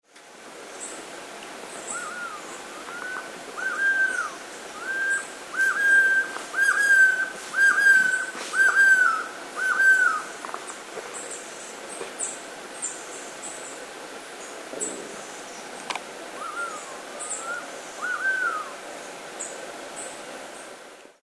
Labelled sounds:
Golden-headed Quetzal (Pharomachrus auriceps)
- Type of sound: song
- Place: DCS Campoalegre - Carretera entrada San Vicente, Santa Rosa de Cabal, Risaralda, Colombia
- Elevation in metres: 2600
- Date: 2018-12-30 09:00